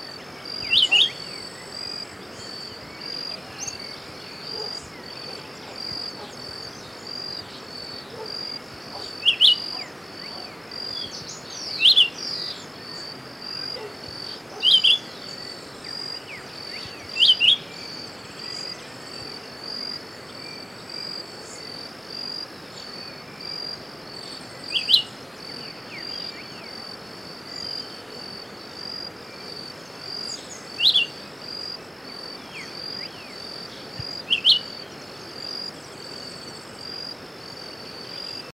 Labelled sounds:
Chivi Vireo (Vireo chivi)
- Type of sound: song